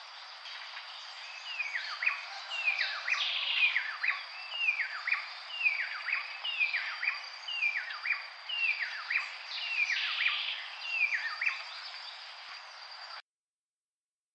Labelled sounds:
Moustached Wren (Pheugopedius genibarbis)
- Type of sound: song
- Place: Pacoti, Ceará, Brazil
- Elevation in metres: 750
- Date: 2019-07-17 09:00